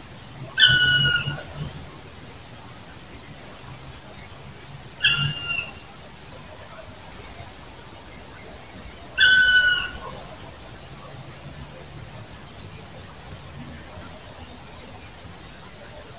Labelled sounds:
Black Woodpecker (Dryocopus martius)